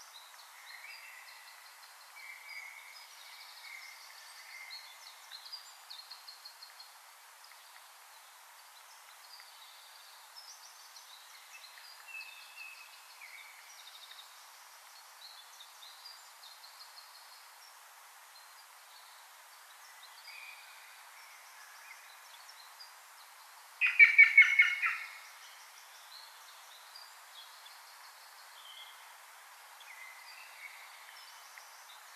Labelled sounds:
Grey-headed Woodpecker (Picus canus)